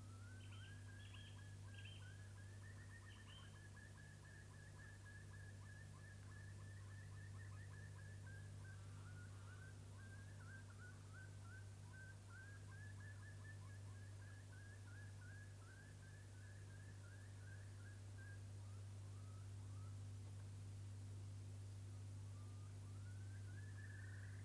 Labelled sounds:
Eurasian Curlew (Numenius arquata)